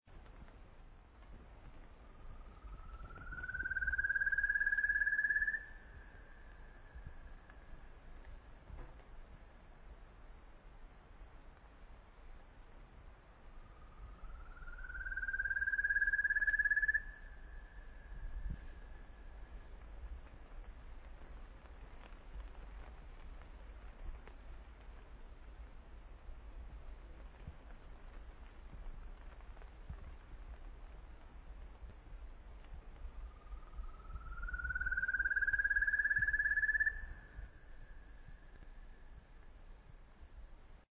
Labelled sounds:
Rufous-tailed Antthrush (Chamaeza ruficauda)
- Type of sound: call, song
- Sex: female, male
- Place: Reserva Yaguarundí, Guaraní, Misiónes, Argentina
- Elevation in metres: 480
- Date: 2004-05-13 13:00
- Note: Calls of an antthrush in the undergrowth. In light rain, around the main house in the reserve